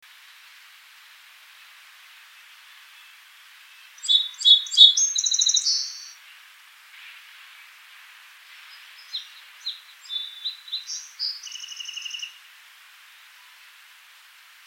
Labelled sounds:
Song Sparrow (Melospiza melodia)
- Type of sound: song
- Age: adult
- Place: 2310 North Wygant Street, North Portland, Multnomah County, Oregon, United States
- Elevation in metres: 60
- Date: 2019-04-06 10:06